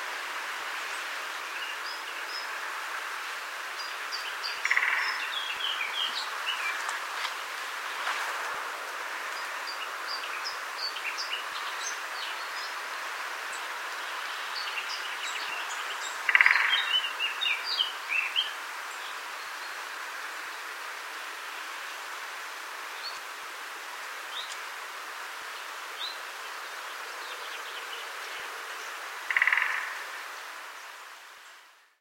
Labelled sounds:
Great Spotted Woodpecker (Dendrocopos major)
- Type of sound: drumming